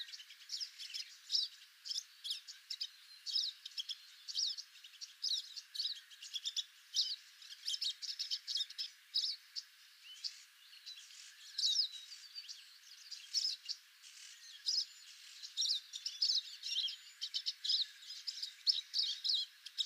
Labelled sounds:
Pine Siskin (Spinus pinus)